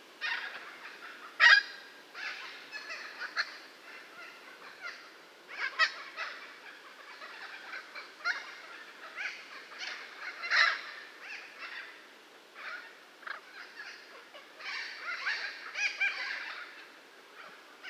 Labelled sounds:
Thick-billed Parrot (Rhynchopsitta pachyrhyncha)
- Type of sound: call